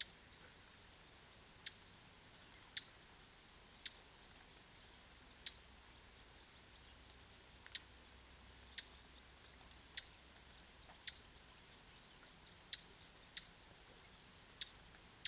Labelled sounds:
Lesser Whitethroat (Curruca curruca)
- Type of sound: call